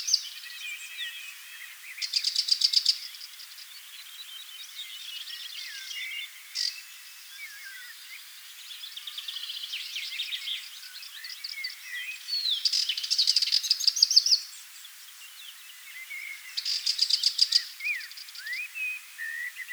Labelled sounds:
Sardinian Warbler (Curruca melanocephala)
- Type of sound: song